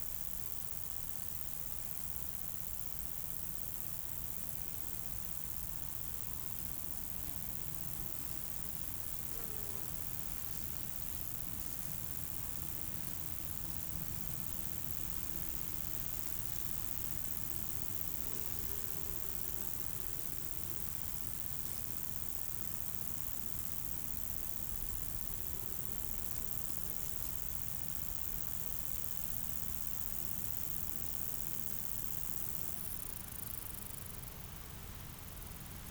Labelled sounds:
Eurasian meadow katydid (Conocephalus dorsalis)
- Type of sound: calling song